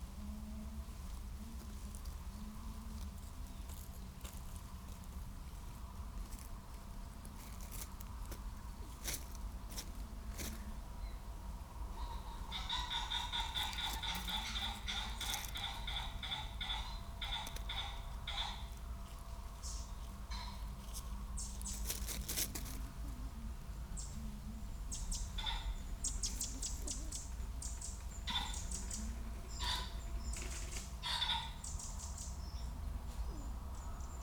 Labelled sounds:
Common Pheasant (Phasianus colchicus)